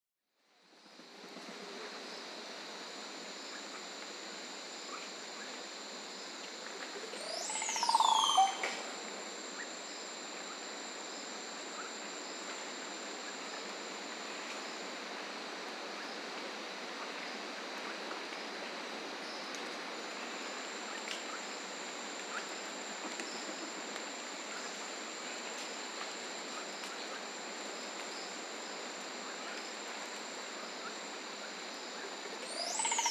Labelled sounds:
Green Oropendola (Psarocolius viridis)
- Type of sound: song
- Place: Parauapebas, Parauapebas, Pará, Brazil
- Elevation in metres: 700
- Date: 2015-07-15 17:30